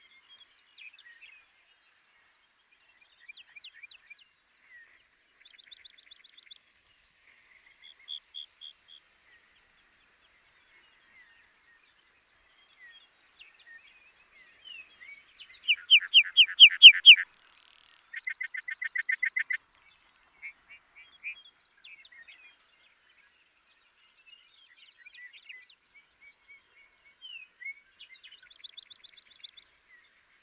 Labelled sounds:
Lark Bunting (Calamospiza melanocorys)
- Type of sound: song